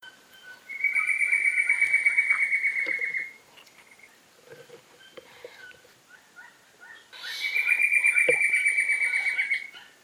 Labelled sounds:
Tapajos Fire-eye (Pyriglena similis)
- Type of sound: song
- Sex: female
- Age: adult
- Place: Sinop, Cascalheiras - Mato Grosso, Brazil
- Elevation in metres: 340
- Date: 2022-09-18 9:10
- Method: in the hand